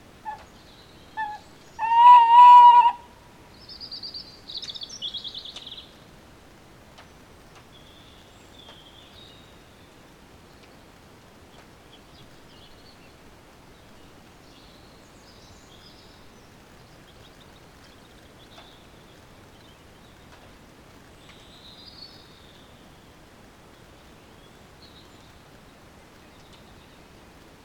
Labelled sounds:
Tawny Owl (Strix aluco)
- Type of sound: song